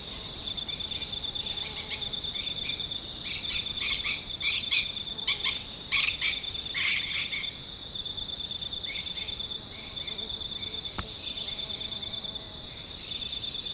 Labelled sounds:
Maroon-bellied Parakeet (Pyrrhura frontalis)
- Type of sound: flight call
- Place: PP Urugua-i, Misiones, Argentina
- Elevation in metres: 320
- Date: 2018-12-03 09:00